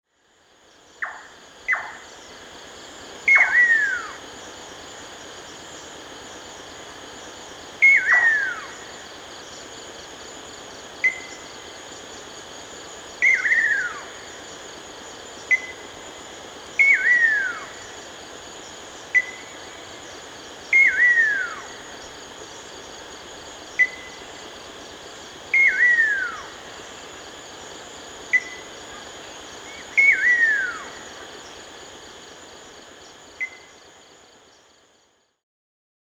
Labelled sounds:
Great Eared Nightjar (Lyncornis macrotis)
- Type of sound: song
- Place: Cat Tien National Park, Cochinchina, Vietnam
- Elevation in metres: 370